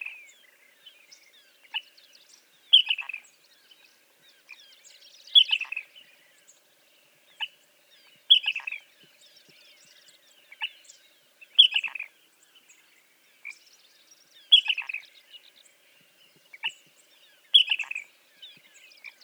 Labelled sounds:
Ash-throated Flycatcher (Myiarchus cinerascens)
- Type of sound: dawn song